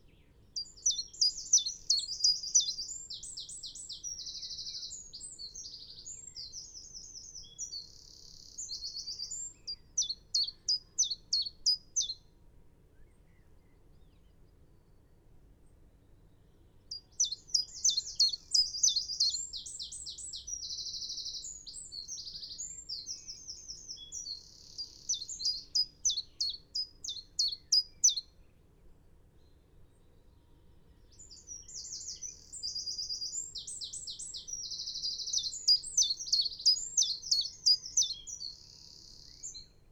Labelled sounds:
Common Chiffchaff (Phylloscopus collybita)
- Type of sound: song